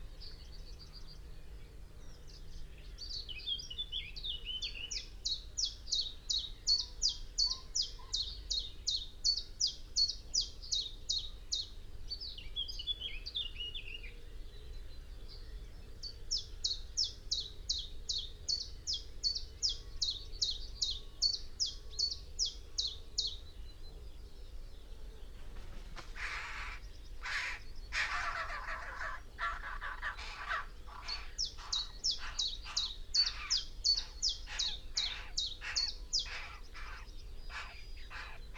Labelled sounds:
Carrion Crow (Corvus corone)